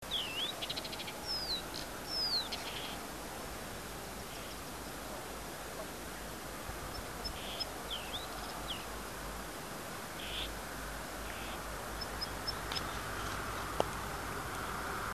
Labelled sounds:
Northern Wheatear (Oenanthe oenanthe)
- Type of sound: call
- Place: Donões, Montalegre, Vila Real, Portugal
- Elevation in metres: 950
- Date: 2015-05-30 09:00